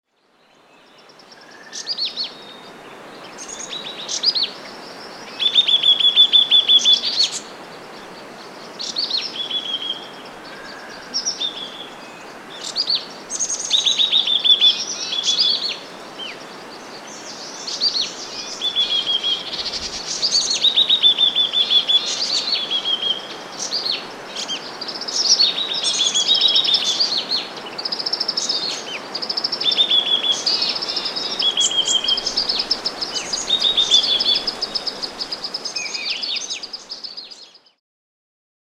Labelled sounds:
Yellow-cheeked Tit (Machlolophus spilonotus)
- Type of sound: song
- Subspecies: rex
- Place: Mount Fansipan, Vietnam
- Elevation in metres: 2300